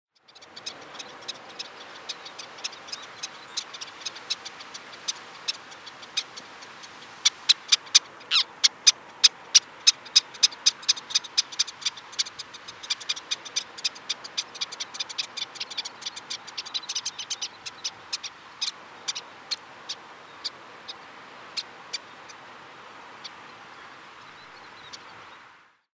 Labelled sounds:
Least Tern (Sternula antillarum)
- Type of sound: alarm call
- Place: Cape Lookout, Carteret County, North Carolina, United States
- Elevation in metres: 0
- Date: 2015-07-07 10:18